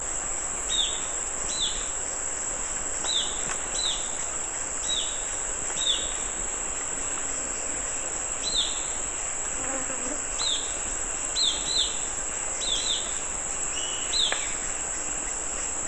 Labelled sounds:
Grey-crowned Flatbill (Tolmomyias poliocephalus)
- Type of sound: song
- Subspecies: klagesi
- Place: Lower Rio Caura area, Bolivar, Venezuela
- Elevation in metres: 50
- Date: 1997-03-24 11:00
- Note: ID certainty 90%. (Archiv. tape 57 side A track 15 seq. A)